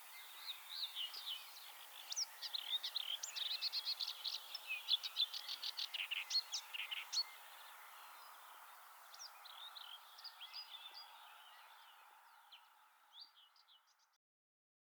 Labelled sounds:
Marsh Warbler (Acrocephalus palustris)